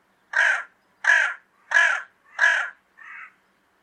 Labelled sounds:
Hooded Crow (Corvus cornix)
- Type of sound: call
- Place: Berlin-Kreuzberg, Germany
- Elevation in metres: 40
- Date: 2023-05-26 07:53
- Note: Hooded Crow (Corvus cornix): A crow calls four time (territorial call?). Another crow calls back once. Urban enviroment with maple, poplar, basswood and plane trees, and also some bushes and lawns. Olympus WS-853; Gain: 0 dB; NR: Yes (-12 dB); HPF: No; LPF: No. Weather: Fair sky, light wind nw, 12° C